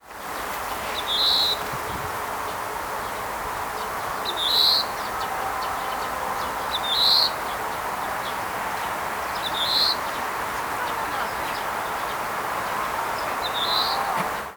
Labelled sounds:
Grey-capped Greenfinch (Chloris sinica)
- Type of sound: song
- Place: Daejeon, Daejeon, South Korea
- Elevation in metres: 60
- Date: 2017-05-04 16:00